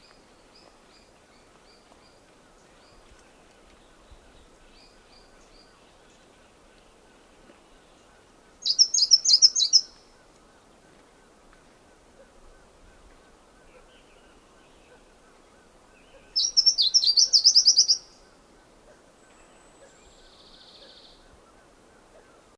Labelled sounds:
Grey-cheeked Warbler (Phylloscopus poliogenys)
- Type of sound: song